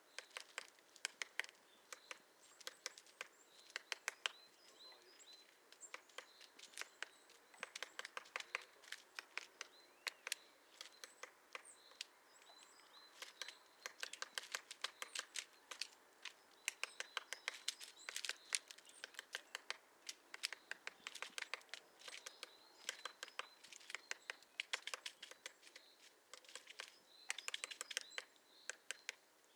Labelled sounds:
Great Spotted Woodpecker (Dendrocopos major)
- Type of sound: pecking